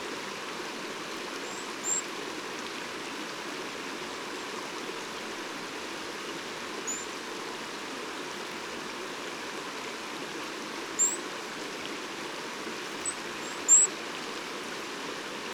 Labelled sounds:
European Crested Tit (Lophophanes cristatus)
- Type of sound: flight call
- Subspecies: mitratus
- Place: Hörschbachschlicht, Baden-Würtenberg, Germany
- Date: 2018-02-14